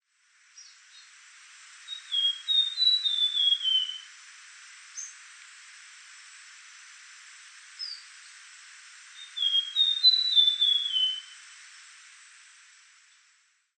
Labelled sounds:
Brown Fulvetta (Alcippe brunneicauda)
- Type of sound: song
- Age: adult
- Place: Gumut Forest, Selangor, Malaysia
- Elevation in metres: 650
- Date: 2023-11-23 12:00